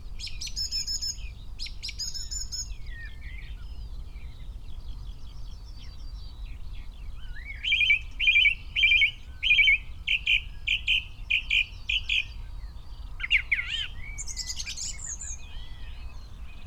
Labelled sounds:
Song Thrush (Turdus philomelos)
- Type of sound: song